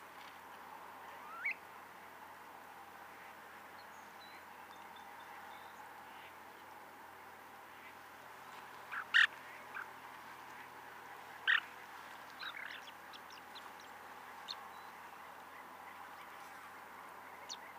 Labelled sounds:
Snowy Plover (Charadrius nivosus)
- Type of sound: call